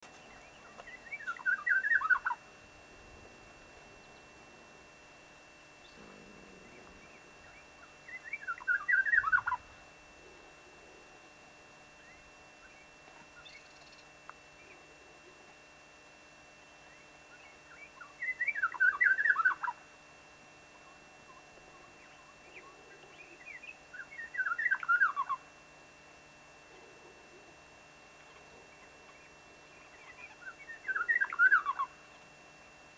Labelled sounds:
Rockrunner (Achaetops pycnopygius)
- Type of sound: song
- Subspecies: pycnopygius
- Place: Hobatere, Namibia
- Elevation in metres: 1200
- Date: 2007-01-19 07:00
- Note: Singing from a low rock